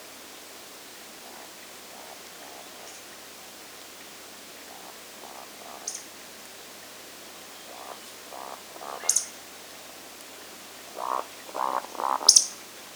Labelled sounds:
Eurasian Woodcock (Scolopax rusticola)
- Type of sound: flight call, song
- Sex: male
- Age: adult
- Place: Lauksletta, Mjelde, Tromsø, Troms, Norway
- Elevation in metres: 20
- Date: 2023-04-30 04:00
- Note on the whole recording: Recorded on grouse lek and two birds passing over the mics